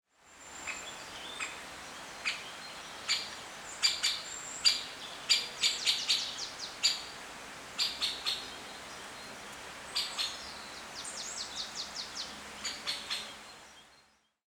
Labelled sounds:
Middle Spotted Woodpecker (Dendrocoptes medius)
- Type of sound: call
- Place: L'âne qui vole (near Cordes-sur-Ciel), Tarn, Occitanie, France
- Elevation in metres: 180
- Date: 2023-03-13 13:55